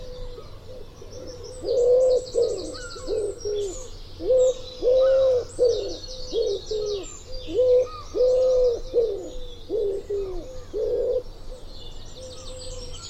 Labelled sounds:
Common Wood Pigeon (Columba palumbus)
- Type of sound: song
- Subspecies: palumbus
- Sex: male
- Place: Lower Moores, St Mary's, Isles of Scilly, England, United Kingdom
- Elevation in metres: 2
- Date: 2013-04-20 06:02
- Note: Same as XC130993